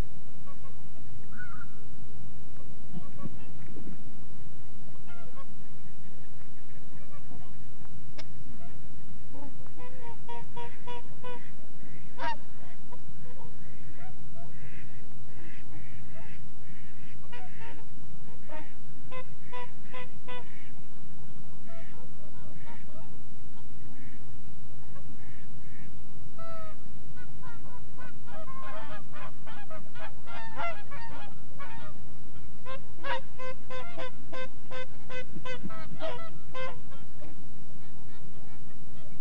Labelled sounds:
Whooper Swan (Cygnus cygnus)
- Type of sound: nocturnal flight call